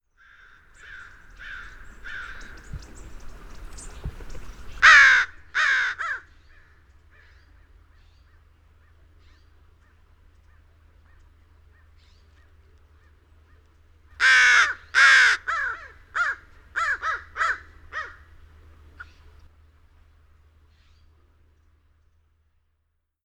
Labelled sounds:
American Crow (Corvus brachyrhynchos)
- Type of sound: Call
- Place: El Chorro Regional Park, San Luis Obispo, CA, United States
- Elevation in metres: 96
- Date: 2011-11-27 8:55